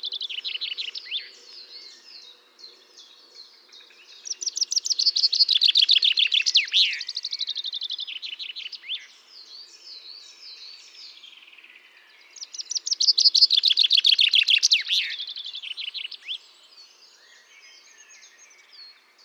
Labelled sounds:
Common Chaffinch (Fringilla coelebs)
- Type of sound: song